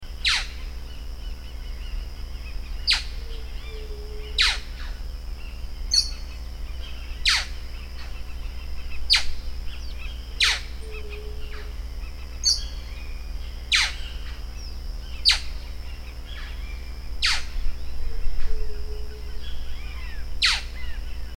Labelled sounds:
Black-headed Saltator (Saltator atriceps)
- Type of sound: call
- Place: Oaxaca, Mexico
- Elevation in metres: 90
- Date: 2013-04-06 09:00
- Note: Two birds responding each other, in a secund growth vegetation patch